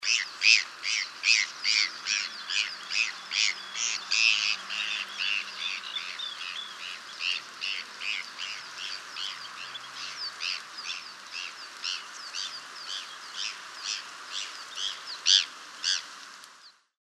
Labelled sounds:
Bonaparte's Gull (Chroicocephalus philadelphia)
- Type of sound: call
- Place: Smith Lake park, Fairbanks, Fairbanks North Star, Alaska, United States
- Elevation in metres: 160
- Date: 2016-06-08 16:30